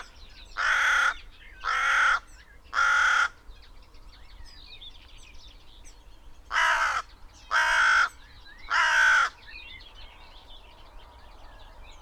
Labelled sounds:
Carrion Crow (Corvus corone)
- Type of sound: call